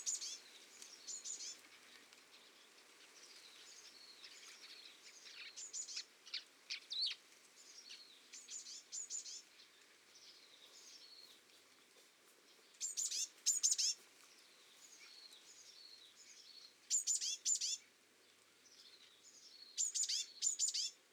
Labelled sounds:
Azure Tit (Cyanistes cyanus)